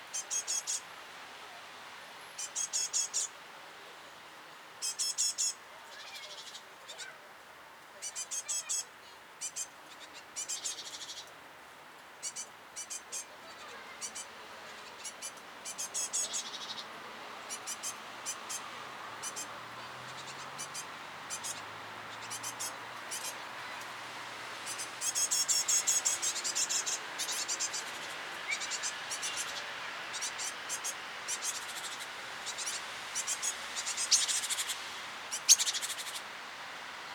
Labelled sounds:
Great Tit (Parus major)